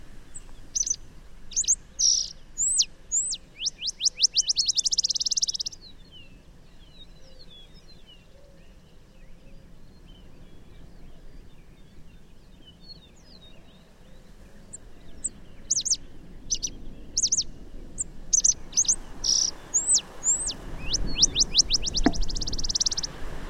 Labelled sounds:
Botteri's Sparrow (Peucaea botterii)
- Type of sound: song
- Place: General Bravo, Nuevo León, Mexico
- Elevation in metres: 260
- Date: 2017-05-15 13:00